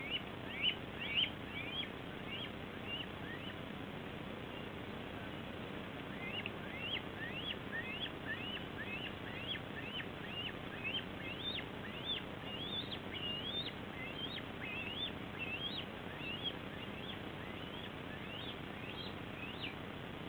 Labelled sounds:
Crested Honey Buzzard (Pernis ptilorhynchus)
- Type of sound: begging call